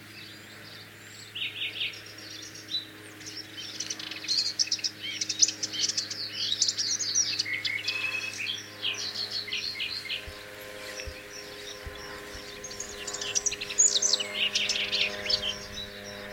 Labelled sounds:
Eastern Subalpine Warbler (Curruca cantillans)
- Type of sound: song